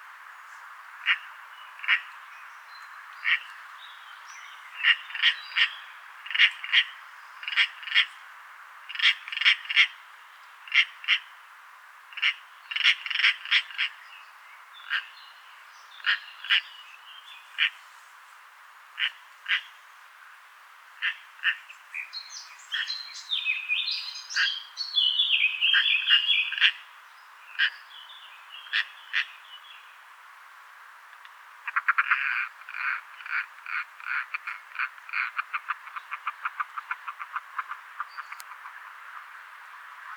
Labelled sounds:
European Roller (Coracias garrulus)
- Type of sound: call